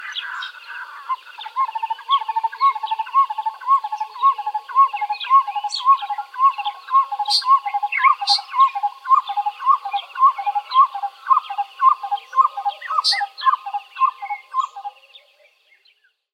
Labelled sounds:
Black-collared Barbet (Lybius torquatus)
- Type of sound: duet
- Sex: female, male
- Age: adult
- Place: City of Matlosana (near Klerksdorp), Southern DC, North West, South Africa
- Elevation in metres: 1400
- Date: 2022-01-15 05:30
- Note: Bird calling from a tree. Against steep hill with good thorn tree covering